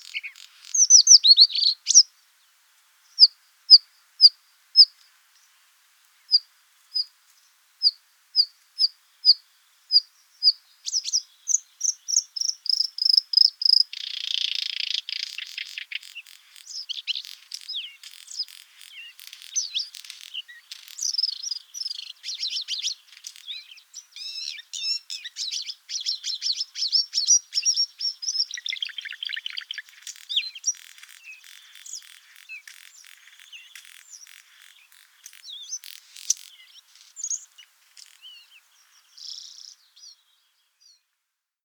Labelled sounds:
Bluethroat (Luscinia svecica)
- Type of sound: song